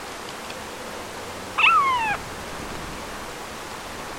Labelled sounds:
Siberian Jay (Perisoreus infaustus)
- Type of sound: call
- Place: Vittjåkk, Arvidsjaur, Norrbotten, Sweden
- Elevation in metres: 550
- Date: 2018-03-13 07:00
- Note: SNR 26dB(ISO/ITU)